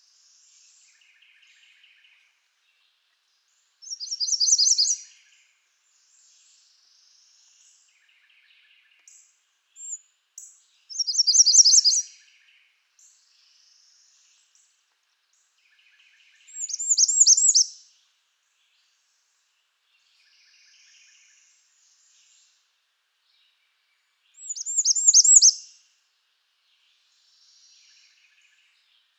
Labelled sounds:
American Redstart (Setophaga ruticilla)
- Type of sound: song